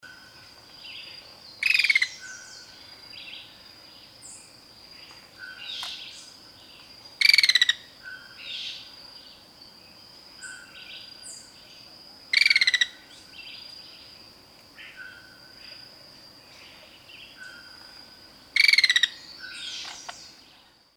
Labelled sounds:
Eye-ringed Tody-Tyrant (Hemitriccus orbitatus)
- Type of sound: song
- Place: Serra da Cantareira, Guarulhos, Sao Paulo state, Brazil
- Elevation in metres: 930
- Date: 2000-10-21 07:46
- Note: Secondary montane forest